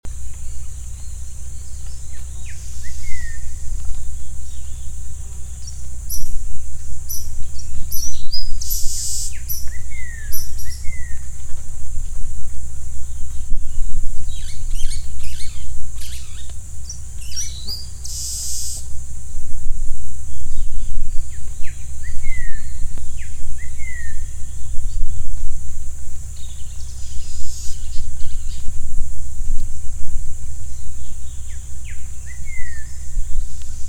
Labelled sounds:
Olivaceous Saltator (Saltator olivascens)
- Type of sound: call
- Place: Route de Guatemala (Kourou), French Guiana
- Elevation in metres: 0
- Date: 2013-07-09 09:30
- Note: Identity corrected after discussion